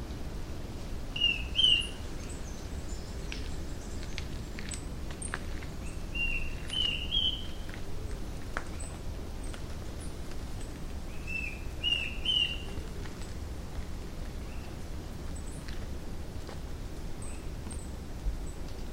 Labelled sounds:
Cundinamarca Antpitta (Grallaria kaestneri)
- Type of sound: song